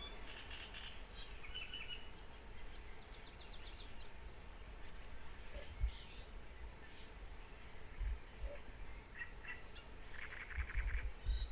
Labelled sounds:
Little Bittern (Ixobrychus minutus)
- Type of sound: song